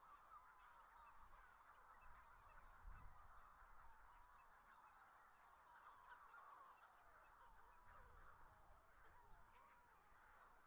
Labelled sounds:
Manx Shearwater (Puffinus puffinus)
- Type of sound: call